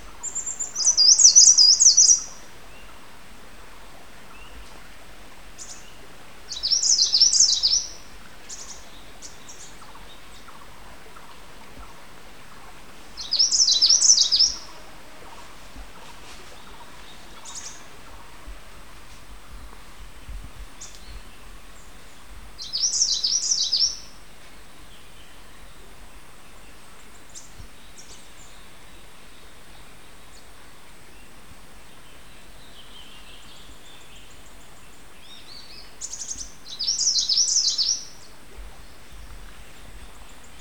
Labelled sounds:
Davison's Leaf Warbler (Phylloscopus intensior)
- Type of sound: song